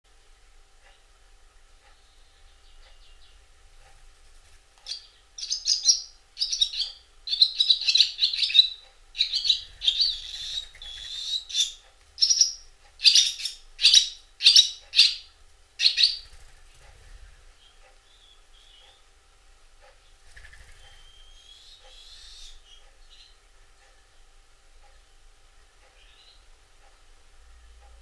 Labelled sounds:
Barn Swallow (Hirundo rustica)
- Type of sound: call, flight call, song
- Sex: female, male
- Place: chiclana, cádiz, andalucía, Spain
- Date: 2017-03-20